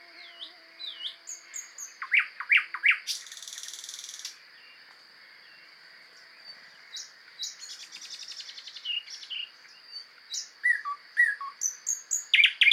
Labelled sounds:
Thrush Nightingale (Luscinia luscinia)
- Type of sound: song